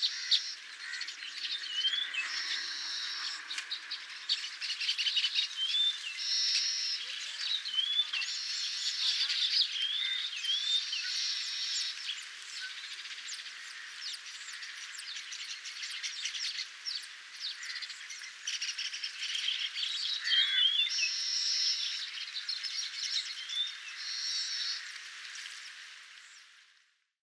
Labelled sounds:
Baya Weaver (Ploceus philippinus)
- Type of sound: song